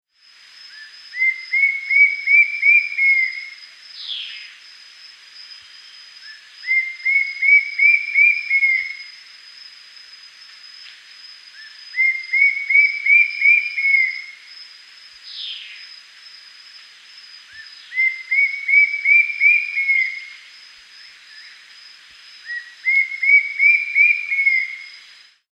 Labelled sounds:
Citron-bellied Attila (Attila citriniventris)
- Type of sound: song
- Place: Allpahuayo - Mishana Reserve, Loreto, Peru
- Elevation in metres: 120
- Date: 2010-07-20 6:15